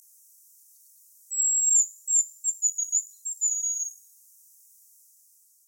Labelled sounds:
Hazel Grouse (Tetrastes bonasia)
- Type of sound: song
- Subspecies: styriacus
- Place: Le Chenit, Jura-Nord vaudois District, Vaud, Switzerland
- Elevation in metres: 1100
- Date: 2014-03-29 17:30